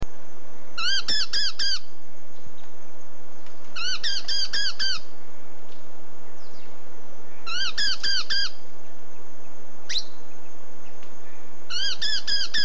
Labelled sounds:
Unicolored Antwren (Myrmotherula unicolor)
- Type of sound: song
- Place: Reserva Ecológica de Guapiaçu, RJ, Brazil
- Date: 2007-06-27 14:40